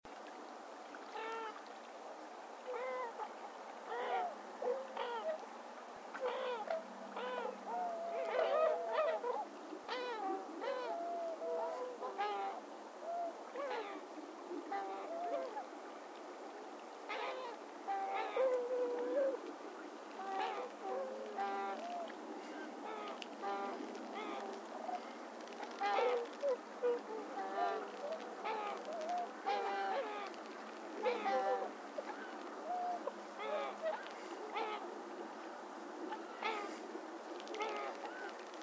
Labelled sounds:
Tundra Swan (Cygnus columbianus)
- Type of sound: call
- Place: Whitesbog, NJ, United States
- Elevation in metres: 5
- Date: 2011-03-14
- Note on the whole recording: hoarse calls